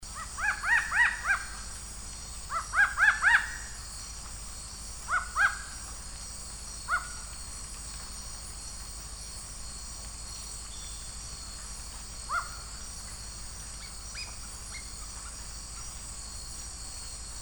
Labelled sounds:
Bushy-crested Hornbill (Anorrhinus galeritus)
- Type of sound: call
- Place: Kinabatangan Jungle Camp, Lower Kinabatangan River, Sabah, Borneo, Malaysia
- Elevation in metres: 15
- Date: 2009-03-05 05:50
- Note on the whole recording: A family party of four birds waking up from their roost tree, at the edge of the camp. Calls from a single individual. See also XC33067 and XC33069